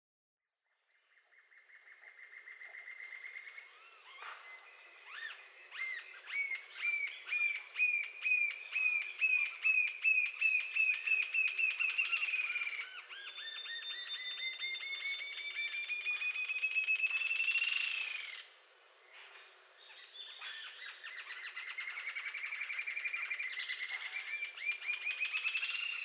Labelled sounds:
Green-tailed Jacamar (Galbula galbula)
- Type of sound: song
- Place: Guatemala - Kourou, French Guiana
- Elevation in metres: 0
- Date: 2010-06-12 08:41